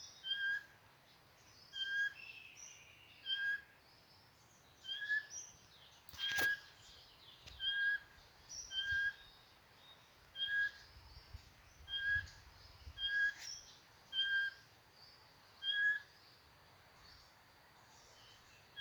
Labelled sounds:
Red-capped Robin-Chat (Cossypha natalensis)
- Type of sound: song